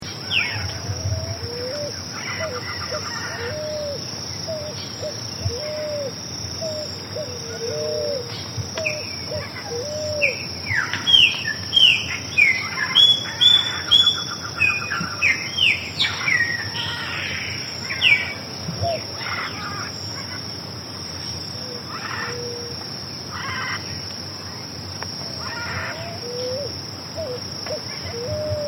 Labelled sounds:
Pale-vented Pigeon (Patagioenas cayennensis)
- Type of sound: Song
- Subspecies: cayennensis
- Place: General location in Beni department, Beni, Bolivia
- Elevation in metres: 125
- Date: 1998-06-20 7:00